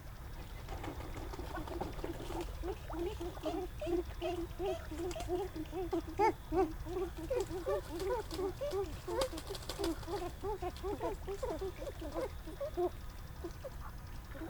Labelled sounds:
Black-faced Cormorant (Phalacrocorax fuscescens)
- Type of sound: call